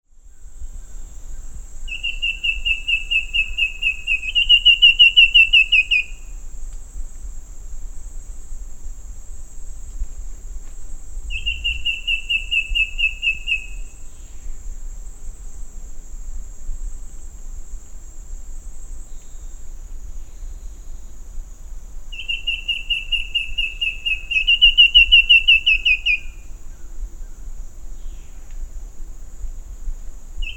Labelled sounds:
Allpahuayo Antbird (Percnostola arenarum)
- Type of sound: song
- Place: Allpahuayo-Mishana Reserve, Loreto, Peru
- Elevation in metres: 120
- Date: 2008-12-23 8:40
- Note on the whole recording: Pair after playback; female louder